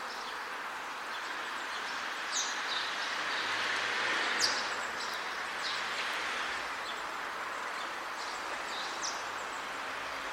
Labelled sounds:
Common Blackbird (Turdus merula)
- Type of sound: alarm call